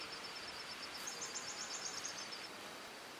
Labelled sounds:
Streaked Xenops (Xenops rutilans)
- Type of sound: song
- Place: Itauçu, Fazenda Serrinha-Goiás, Brazil
- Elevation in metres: 850
- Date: 2022-07-07 9:36